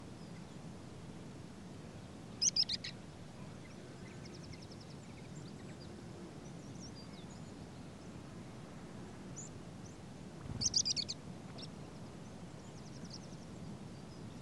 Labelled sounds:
Meadow Pipit (Anthus pratensis)
- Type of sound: flight call
- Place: Ballyvoge, Cork, County Cork, Ireland
- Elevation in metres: 50
- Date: 2022-07-01 07:00